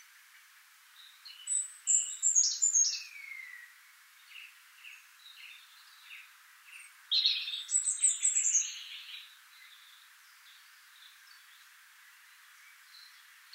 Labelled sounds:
European Robin (Erithacus rubecula)
- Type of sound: song